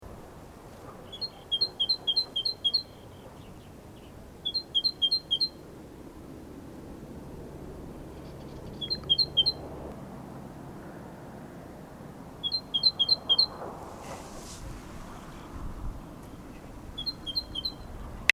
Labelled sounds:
Great Tit (Parus major)
- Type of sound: song
- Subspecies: aphrodite
- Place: near Taliouine, Morocco
- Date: 2012-03-12